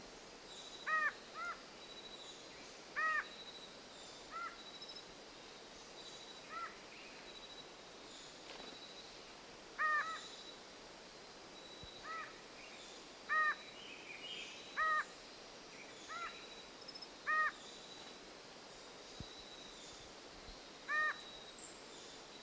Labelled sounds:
Variable Antshrike (Thamnophilus caerulescens)
- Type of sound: call
- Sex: female, male
- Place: Doutor Pedrinho, Santa Catarina, Brazil
- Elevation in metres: 500
- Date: 2016-01-21 07:10